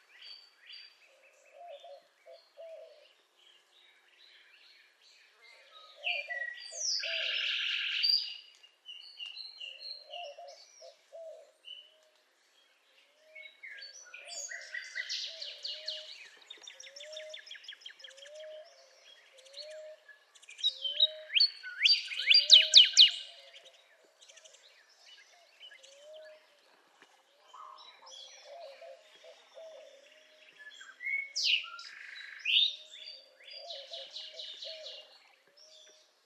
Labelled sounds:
Sinaloa Wren (Thryophilus sinaloa)